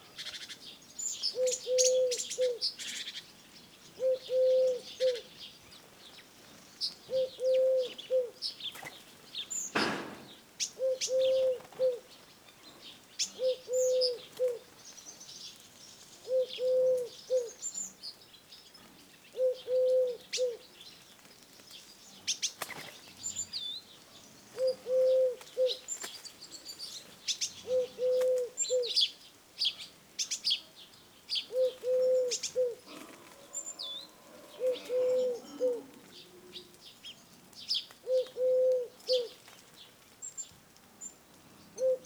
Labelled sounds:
Eurasian Collared Dove (Streptopelia decaocto)